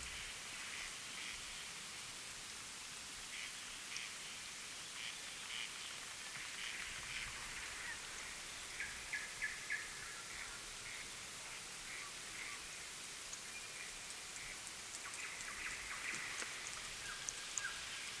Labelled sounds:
Common Noctule (Nyctalus noctula)